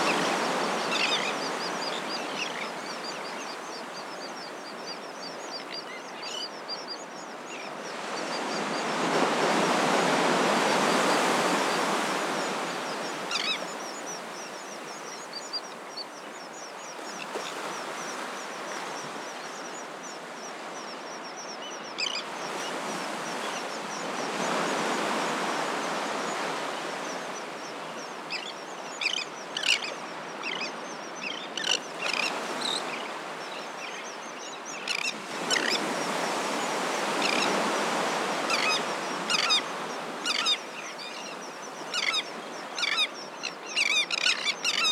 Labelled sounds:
Elegant Tern (Thalasseus elegans)
- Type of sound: call